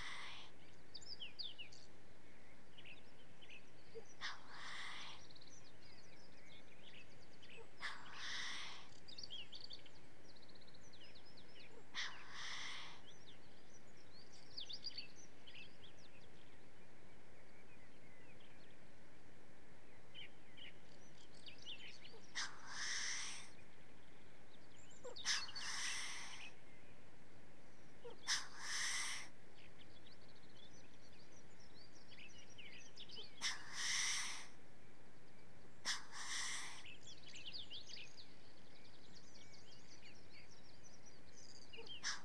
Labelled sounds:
Black Grouse (Lyrurus tetrix)
- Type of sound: call